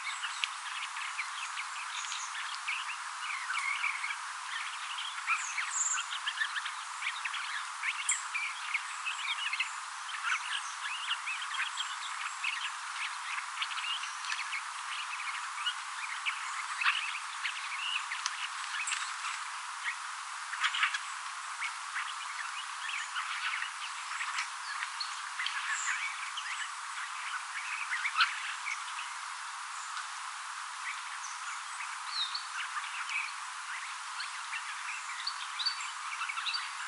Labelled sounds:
Fieldfare (Turdus pilaris)